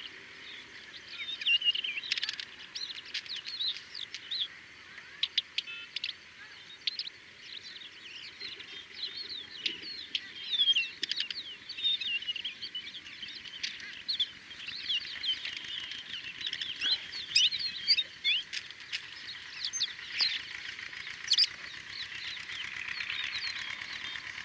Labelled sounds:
Desert Wheatear (Oenanthe deserti)
- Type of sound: song